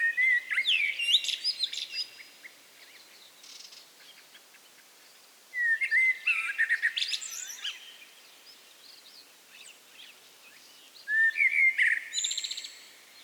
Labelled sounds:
Common Blackbird (Turdus merula)
- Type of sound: song